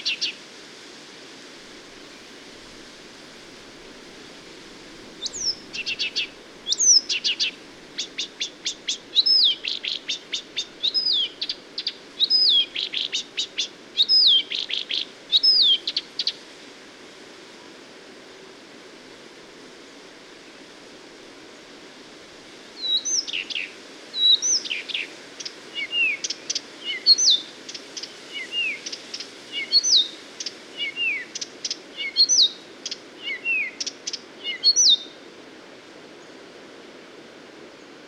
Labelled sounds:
Blyth's Reed Warbler (Acrocephalus dumetorum)
- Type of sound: song